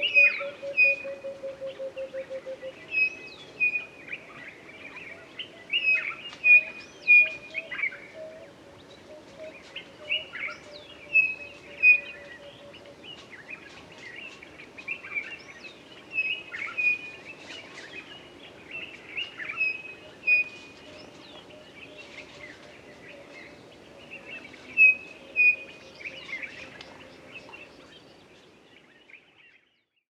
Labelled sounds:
Chinspot Batis (Batis molitor)
- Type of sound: song